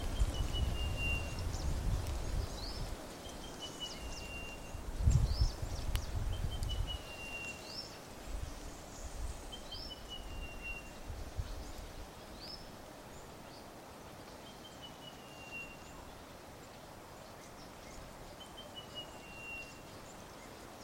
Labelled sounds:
Orange-breasted Bushshrike (Chlorophoneus sulfureopectus)
- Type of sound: song
- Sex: female, male
- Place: Palabana, Chongwe District, Zambia
- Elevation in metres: 1200
- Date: 2014-11-11 12:30